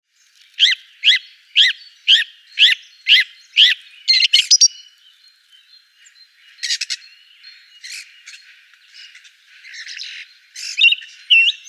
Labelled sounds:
Song Thrush (Turdus philomelos)
- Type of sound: song
- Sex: male
- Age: adult
- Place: Katowice Voivodeship (near Katowice), Katowice, Województwo Śląskie, Poland
- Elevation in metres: 260
- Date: 2023-12-20 18:00